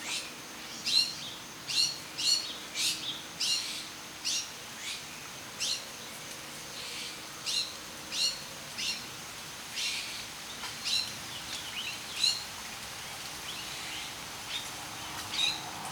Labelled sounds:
Iberian Magpie (Cyanopica cooki)